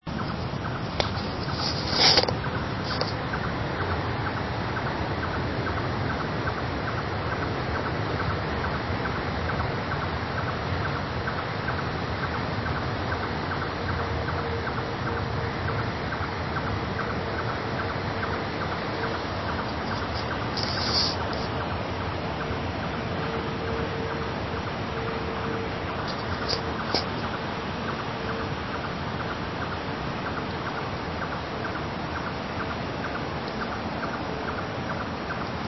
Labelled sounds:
Red-necked Nightjar (Caprimulgus ruficollis)
- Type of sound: song
- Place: Desembocadura de la Murtra, Viladecans, Spain
- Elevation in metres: 0
- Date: 2019-05-06 23:45